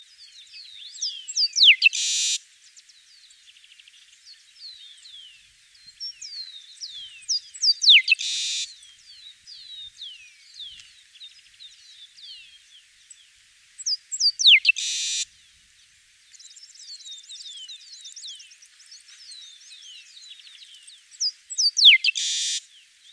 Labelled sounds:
Peruvian Meadowlark (Leistes bellicosus)
- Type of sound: song
- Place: Lomas de Lachay, Lima, Peru
- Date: 2008-07-23 09:00
- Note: ID certainty 100%. (Archiv. tape 531 side A track 56 seq. A)